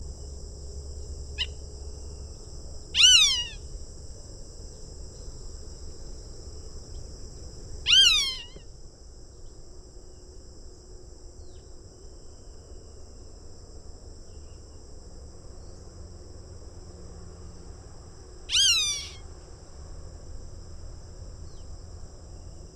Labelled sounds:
Roadside Hawk (Rupornis magnirostris)
- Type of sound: call
- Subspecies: griseocauda
- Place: Minatitlán, Minatitlán, Veracruz, Mexico
- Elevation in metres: 20
- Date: 2017-01-18 08:00